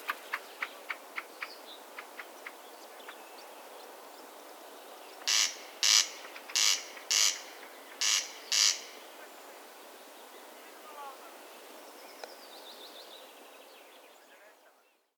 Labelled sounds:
Corn Crake (Crex crex)
- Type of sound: song